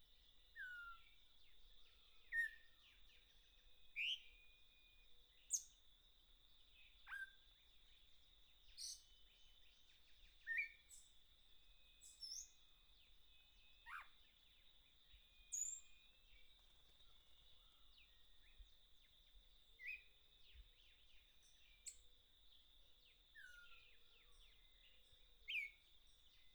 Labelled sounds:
La Selle Thrush (Turdus swalesi)
- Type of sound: song